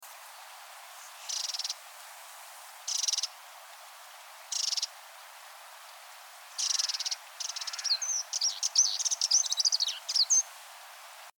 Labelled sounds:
Moltoni's Warbler (Curruca subalpina)
- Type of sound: call, song
- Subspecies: moltonii
- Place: Skaw on Unst, United Kingdom
- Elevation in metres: 5
- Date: 2009-06-08 09:00
- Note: First fully documented record in Britain for this subspecies, singing next to a small river